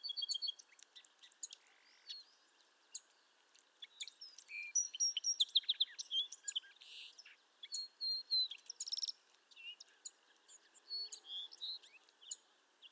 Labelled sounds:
Song Sparrow (Melospiza melodia)
- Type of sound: song